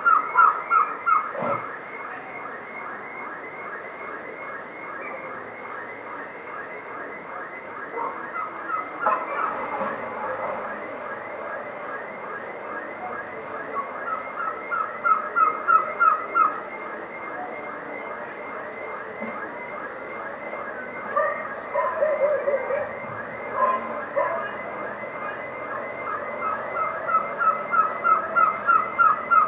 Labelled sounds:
Gartered Trogon (Trogon caligatus)
- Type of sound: song